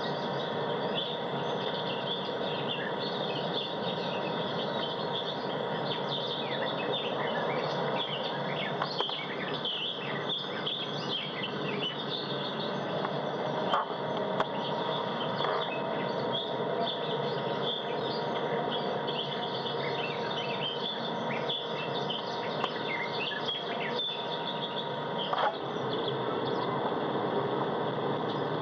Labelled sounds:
Garden Warbler (Sylvia borin)
- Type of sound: song